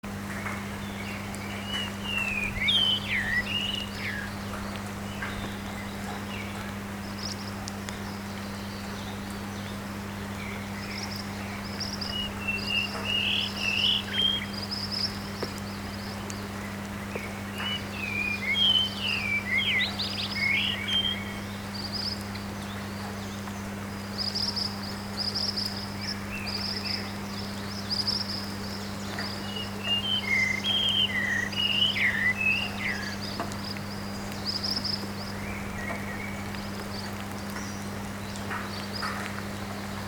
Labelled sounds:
White-throated Rock Thrush (Monticola gularis)
- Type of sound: song
- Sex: male
- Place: Gornyy Khutor, Chernigovskiy rayon, Primorskiy kray, Russian Federation
- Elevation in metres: 180
- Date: 2015-05-19 09:30